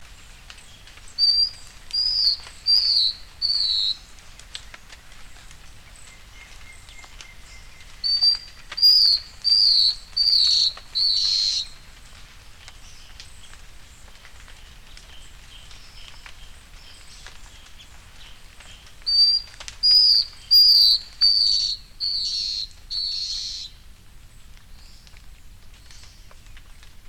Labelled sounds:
Scaled Antbird (Drymophila squamata)
- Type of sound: song
- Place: Ubatuba - Folha Seca road, Sao Paulo, Brazil
- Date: 2004-07-23 08:00
- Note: ID certainty 100%. (Archiv. tape 321 side B track 26 seq. A)